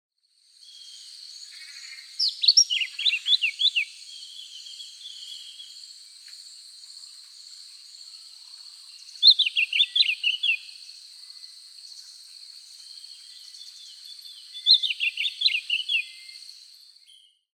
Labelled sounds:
Lemon-bellied Flyrobin (Microeca flavigaster)
- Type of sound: song
- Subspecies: laetissima
- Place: Julatten, Mareeba Shire, Queensland, Australia
- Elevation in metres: 460
- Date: 2020-01-15 06:30